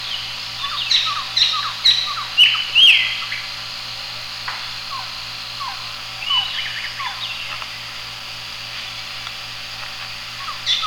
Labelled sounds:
Blue Mockingbird (Melanotis caerulescens)
- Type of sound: song
- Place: Tamaulipas, Rancho del Cielo, Mexico
- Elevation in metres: 1280
- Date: 1983-06-08